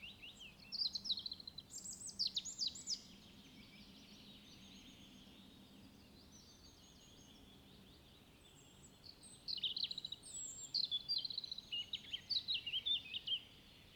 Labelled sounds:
European Robin (Erithacus rubecula)
- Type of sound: song